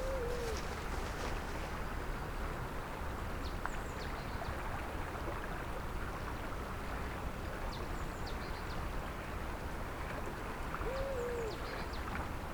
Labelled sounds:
Eurasian Eagle-Owl (Bubo bubo)
- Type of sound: song